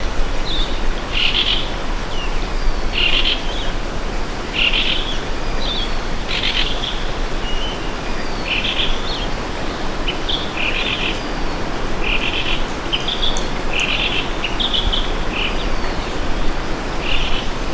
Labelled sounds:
Blue Vanga (Cyanolanius madagascarinus)
- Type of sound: call
- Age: adult
- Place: Amber Mountain National Park, Madagascar
- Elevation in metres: 1100
- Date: 2020-10-20 16:23